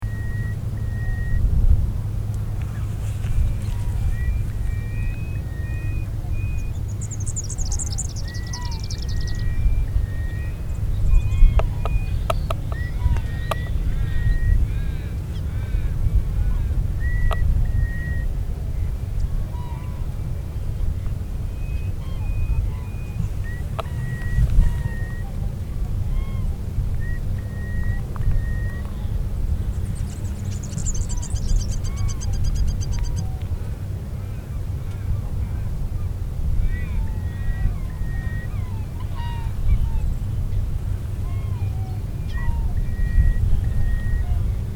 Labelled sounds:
Little Grassbird (Poodytes gramineus)
- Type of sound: call
- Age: adult
- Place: Werribee Treatment Plant, Victoria, Australia
- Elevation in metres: 0
- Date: 2019-10-23 11:30
- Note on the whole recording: Recorded at the bird hide, Little River mouth, Werribee Treatment Plant; two birds calling, waterfowl in background. Recorded with Zoom H2N in .wav format; normalized, converted to mp3